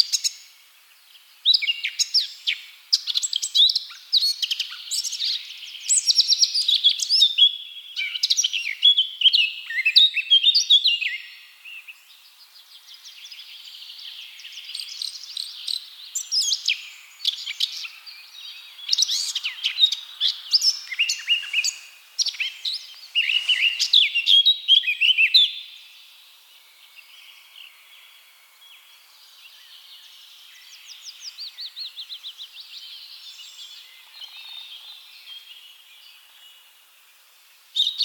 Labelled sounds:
Eurasian Blackcap (Sylvia atricapilla)